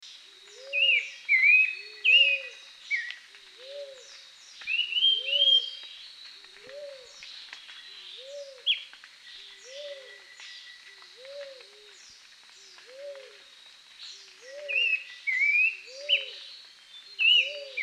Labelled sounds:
Horsfield's Babbler (Malacocincla sepiaria)
- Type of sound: song
- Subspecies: barussana
- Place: Tapan Road, West Sumatra, Sumatra, Indonesia
- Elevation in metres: 1000
- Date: 2016-07-10 06:24